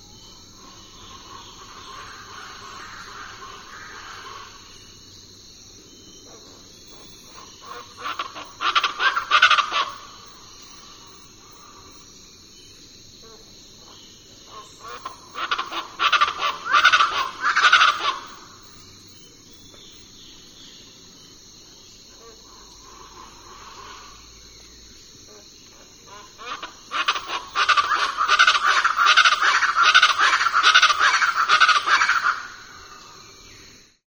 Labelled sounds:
Speckled Chachalaca (Ortalis guttata)
- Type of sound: song